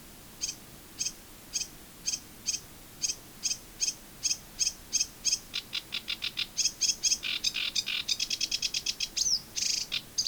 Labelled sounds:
Sedge Warbler (Acrocephalus schoenobaenus)
- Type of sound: song